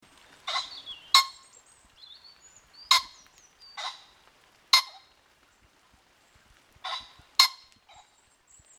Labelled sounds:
Common Pheasant (Phasianus colchicus)
- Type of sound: call
- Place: King's Lynn and West Norfolk District (near Titchwell), Norfolk, England, United Kingdom
- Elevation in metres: 0
- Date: 2013-10-12 16:30